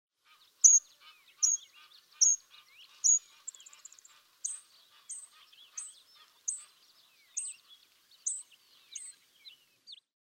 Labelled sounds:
Yellow Bishop (Euplectes capensis)
- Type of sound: call
- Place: South of Swellendam, Western Cape, South Africa
- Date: 2017-09-27 09:30